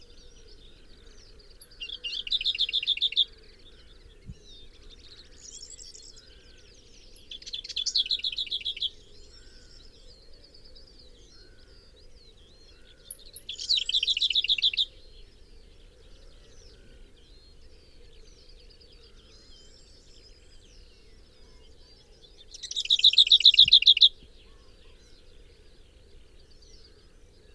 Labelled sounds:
Lesser Whitethroat (Curruca curruca)
- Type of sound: song
- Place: Ryedale District (near Helperthorpe), North Yorkshire, England, United Kingdom
- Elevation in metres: 90
- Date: 2018-06-01 04:58